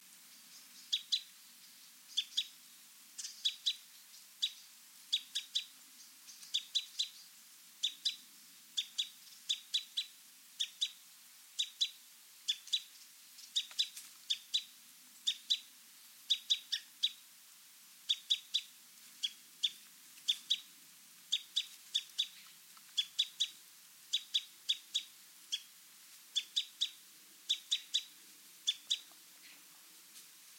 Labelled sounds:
Winter Wren (Troglodytes hiemalis)
- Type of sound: call
- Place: Bill Williams River NWR, Arizona, United States
- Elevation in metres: 150
- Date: 2012-11-30 11:00
- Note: Documentation of vagrant. In order to document it and to get a look at it, I played the rapid scolding call of Winter Wren. It responded with the same call, which I recorded. I moved towards it and played the call again, and it resumed giving the typical doubled call, which I recorded as well